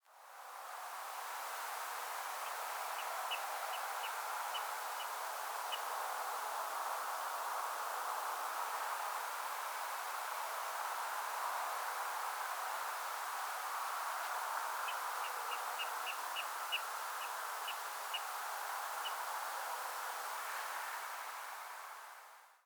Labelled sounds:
Water Rail (Rallus aquaticus)
- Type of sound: nocturnal flight call
- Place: Tartu, Tartu City, Tartu maakond, Estonia
- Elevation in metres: 70
- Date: 2023-03-29 23:00